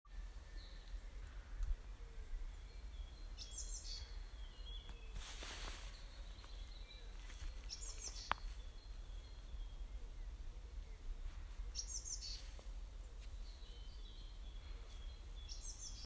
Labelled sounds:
Great Tit (Parus major)
- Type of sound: aberrant
- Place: Forest, Poland
- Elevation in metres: 143
- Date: 2022-04-29 16:00
- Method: in the hand
- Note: There's also a chance that this bird is Cyanistes caeruleus